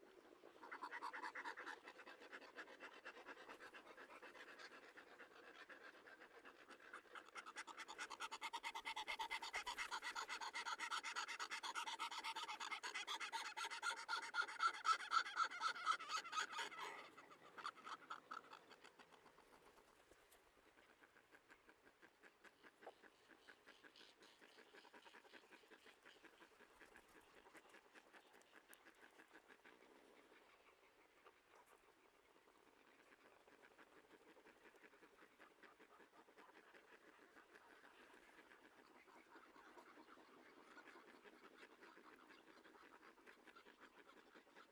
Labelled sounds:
Antarctic Petrel (Thalassoica antarctica)